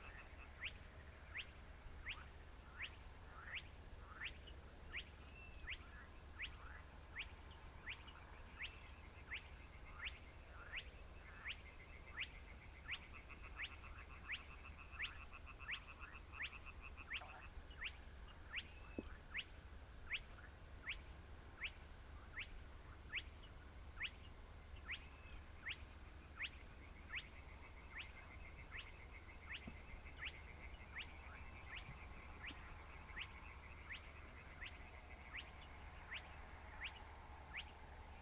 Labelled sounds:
Spotted Crake (Porzana porzana)
- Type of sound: song